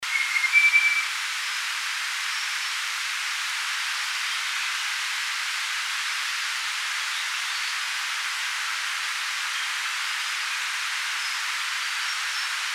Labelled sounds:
Brown-chested Jungle Flycatcher (Cyornis brunneatus)
- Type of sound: song
- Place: Emei Feng, Fujian, China
- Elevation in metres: 1300
- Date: 2014-05-14 06:30
- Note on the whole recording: [Two cuts joined together]